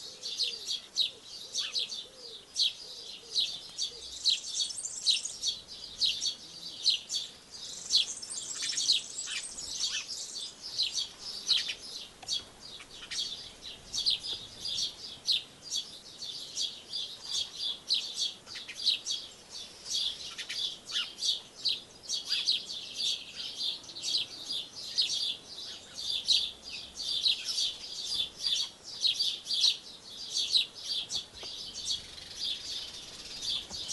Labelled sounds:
House Sparrow (Passer domesticus)